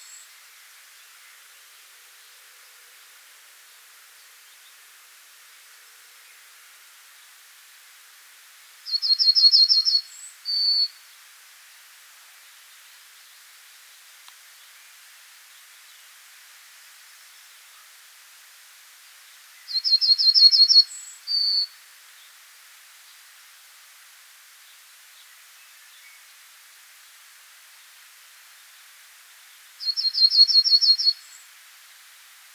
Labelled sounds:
Yellowhammer (Emberiza citrinella)
- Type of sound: song